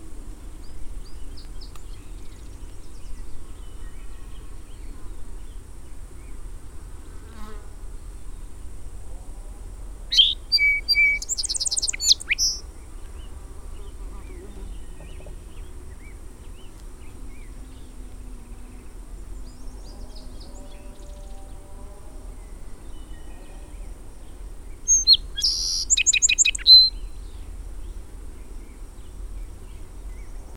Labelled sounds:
Song Sparrow (Melospiza melodia)
- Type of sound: song